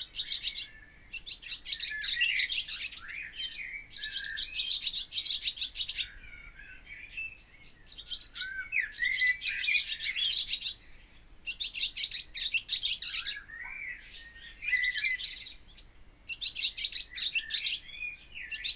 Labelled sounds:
Barn Swallow (Hirundo rustica)
- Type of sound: song